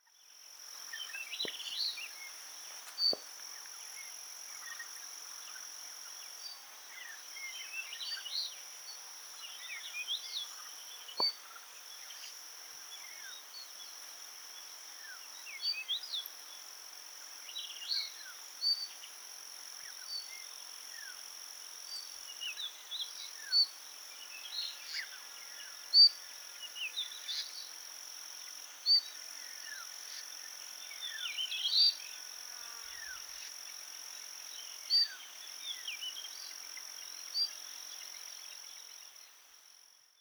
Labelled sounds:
Jerdon's Bush Chat (Saxicola jerdoni)
- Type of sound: call, song
- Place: Muang Nan Highlands (Buffalo farm area), Luang Prabang, Laos
- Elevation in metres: 1700
- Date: 2022-05-01 09:30
- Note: One singing and probably a different bird calling, on breeding grounds (juvs. nearby)